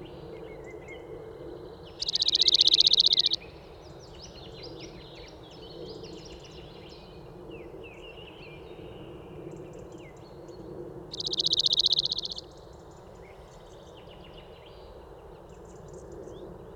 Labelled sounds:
Cirl Bunting (Emberiza cirlus)